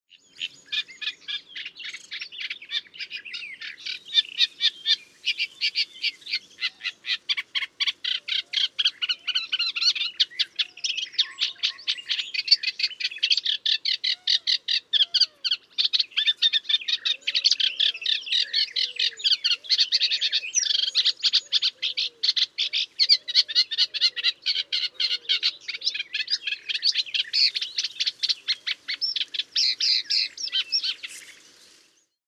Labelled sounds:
Eurasian Reed Warbler (Acrocephalus scirpaceus)
- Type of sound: song
- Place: Breskens, Zeeland, Netherlands
- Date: 2009-05-09 09:20